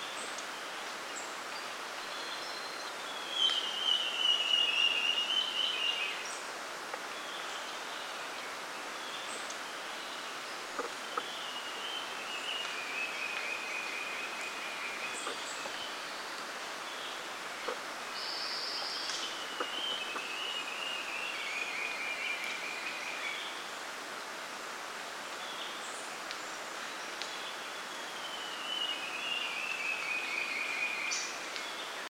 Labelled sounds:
Brown-billed Scythebill (Campylorhamphus pusillus)
- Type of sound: song